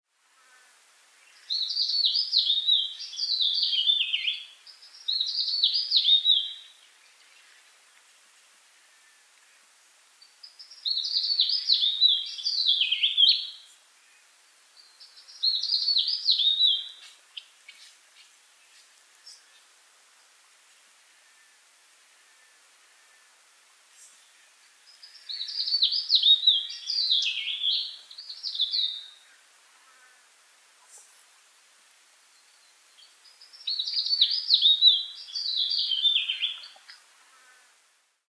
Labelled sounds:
Green Crombec (Sylvietta virens)
- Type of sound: song
- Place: Kirimia, Semuliki National Park, Bundibugyo, Western Region, Uganda
- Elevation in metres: 700
- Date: 2015-03-07 11:53